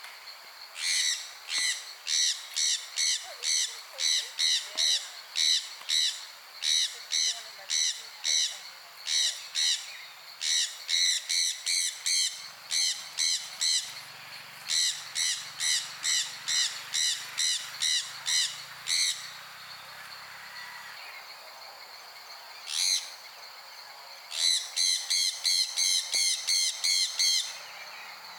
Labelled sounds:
Jandaya Parakeet (Aratinga jandaya)
- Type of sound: call
- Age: adult
- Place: Reserva Biológica de Saltinho, Tamandaré, Pernambuco, Brazil
- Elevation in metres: 70
- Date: 2022-03-14 14:30
- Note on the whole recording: Calls from small group moving and feeding on flowers in small bushes in a area with large palm trees